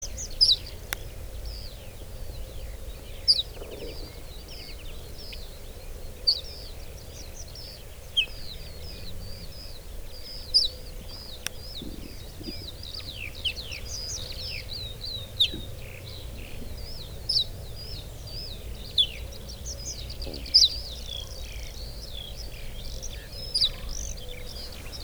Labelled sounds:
Ortolan Bunting (Emberiza hortulana)
- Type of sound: call
- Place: Abzelilovskiy rayon, Respublika Bashkortostan, Russian Federation
- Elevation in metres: 500
- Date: 2016-05-06 04:30